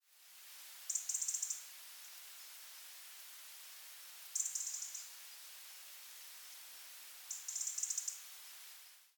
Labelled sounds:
European Robin (Erithacus rubecula)
- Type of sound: alarm call, call
- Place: Genova, Città Metropolitana di Genova, Liguria, Italy
- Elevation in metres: 440
- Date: 2020-12-07 07:18